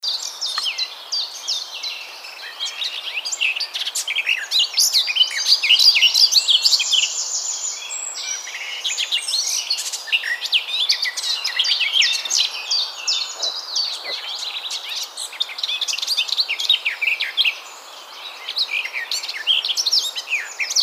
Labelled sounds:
Eurasian Blackcap (Sylvia atricapilla)
- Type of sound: song
- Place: Voorthuizen, Barneveld, Gelderland, Netherlands
- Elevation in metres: 20
- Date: 2016-05-04 07:47